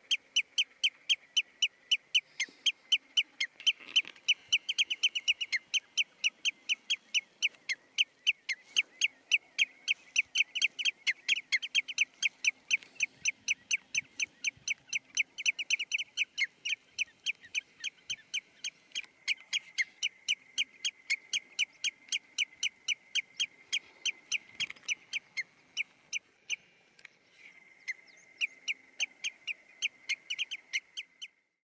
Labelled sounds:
Common Redshank (Tringa totanus)
- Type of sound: alarm call